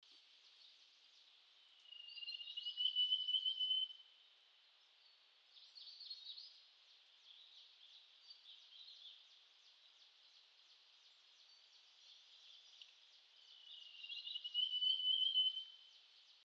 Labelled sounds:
Black-headed Sibia (Heterophasia desgodinsi)
- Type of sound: song
- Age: adult
- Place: Hubei Sheng, China
- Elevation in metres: 2600
- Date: 2021-05-15 12:42